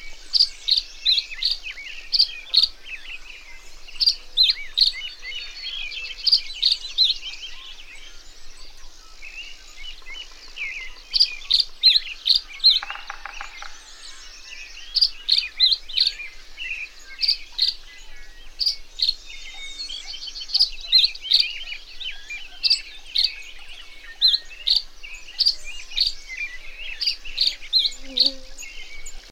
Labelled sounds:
Tree Swallow (Tachycineta bicolor)
- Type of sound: song